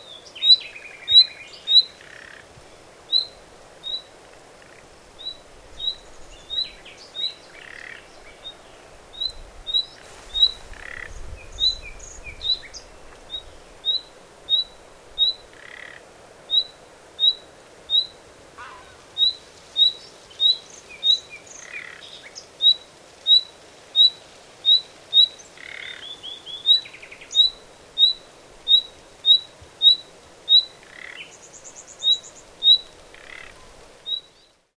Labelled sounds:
Common Nightingale (Luscinia megarhynchos)
- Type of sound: call